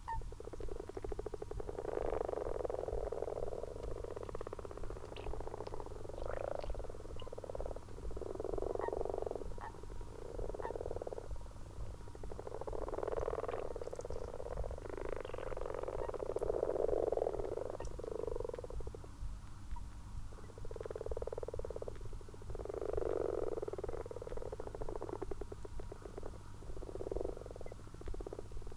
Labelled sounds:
Common Frog (Rana temporaria)
- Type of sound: advertisement call